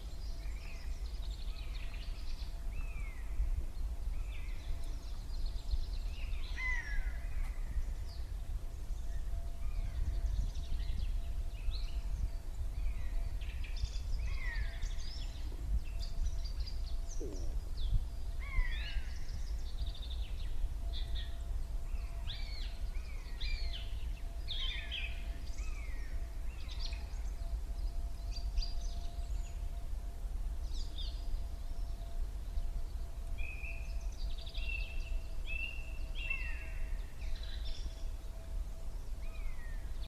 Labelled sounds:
Common Buzzard (Buteo buteo)
- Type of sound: flight call